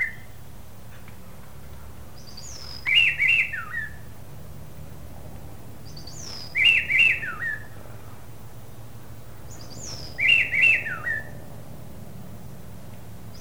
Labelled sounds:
White-breasted Wood Wren (Henicorhina leucosticta)
- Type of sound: song